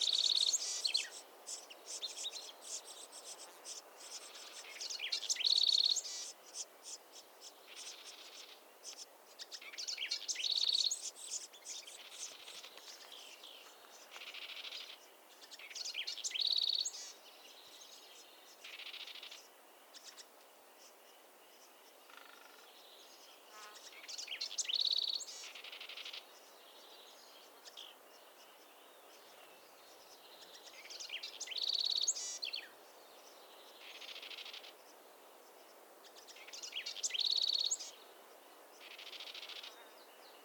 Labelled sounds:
House Wren (Troglodytes aedon)